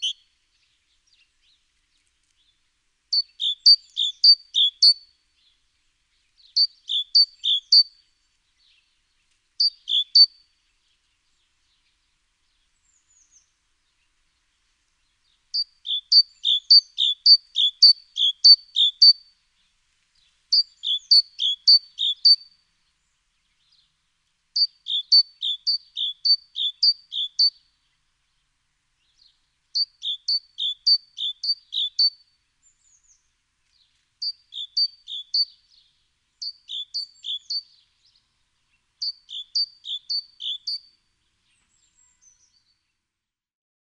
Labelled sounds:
Great Tit (Parus major)
- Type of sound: song